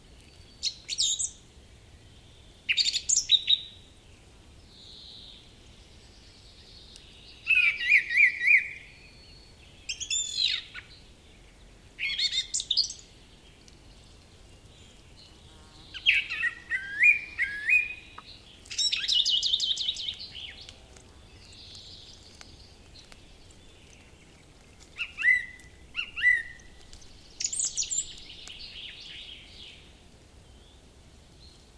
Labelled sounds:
Song Thrush (Turdus philomelos)
- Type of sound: song